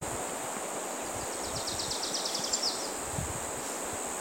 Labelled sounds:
Grace's Warbler (Setophaga graciae)
- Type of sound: song
- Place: Mogotón 1300 m, Nueva Segovia, Nicaragua
- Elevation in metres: 1300
- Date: 2021-05-12 10:00